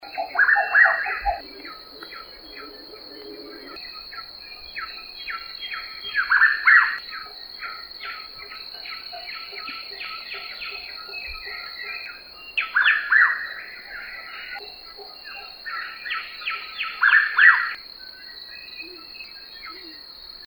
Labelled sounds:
Elegant Pitta (Pitta elegans)
- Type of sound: song
- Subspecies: maria
- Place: Sumba - forest patch km 51, Indonesia
- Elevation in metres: 650
- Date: 2015-06-15 08:30